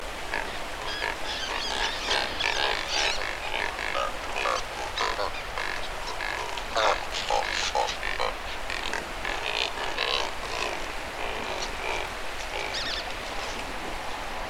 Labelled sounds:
Neotropic Cormorant (Nannopterum brasilianum)
- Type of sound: call
- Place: Laguna Unare, Anzoategui, Venezuela
- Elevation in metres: 0
- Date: 2002-08-04 09:00
- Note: ID certainty 100%. (Archiv. tape 159 side A track 43 seq. D)